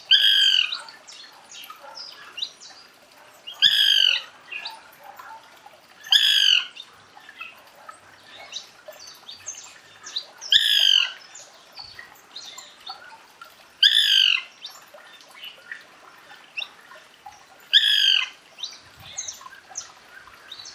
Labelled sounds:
White Woodpecker (Melanerpes candidus)
- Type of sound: alarm call